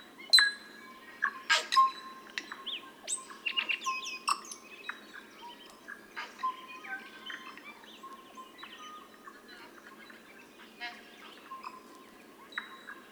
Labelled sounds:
Tui (Prosthemadera novaeseelandiae)
- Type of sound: song